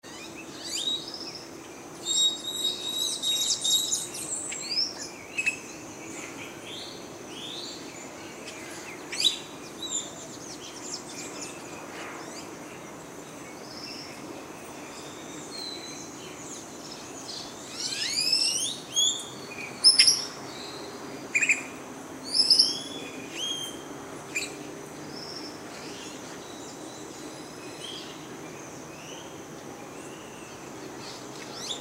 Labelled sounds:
Great-tailed Grackle (Quiscalus mexicanus)
- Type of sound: call, song
- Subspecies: peruvianus
- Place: Country Inn & Suites, Panama City, Panama
- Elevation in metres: 0
- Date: 2009-01-16
- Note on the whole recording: A large noisey gathering outside the hotel